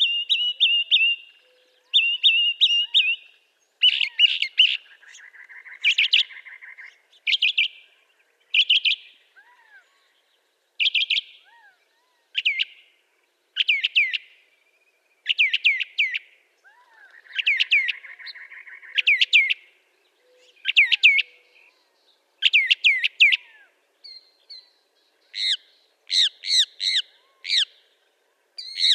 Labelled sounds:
Northern Mockingbird (Mimus polyglottos)
- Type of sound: song